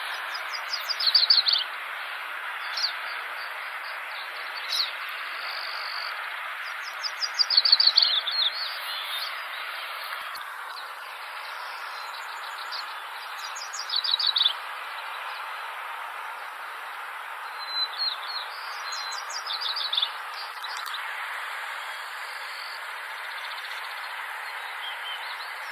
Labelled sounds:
MacGillivray's Warbler (Geothlypis tolmiei)
- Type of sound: song
- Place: Spring Creek, Elko County, Nevada, United States
- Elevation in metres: 2400
- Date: 2022-07-12 07:00